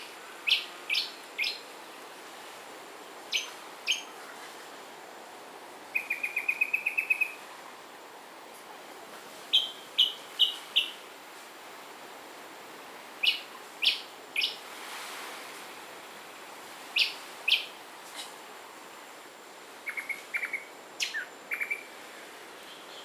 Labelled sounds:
Grey-eared Honeyeater (Lichmera incana)
- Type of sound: song